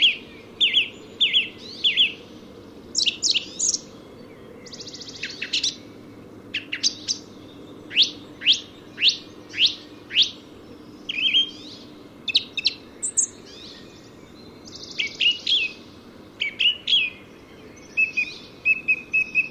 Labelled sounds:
Song Thrush (Turdus philomelos)
- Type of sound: song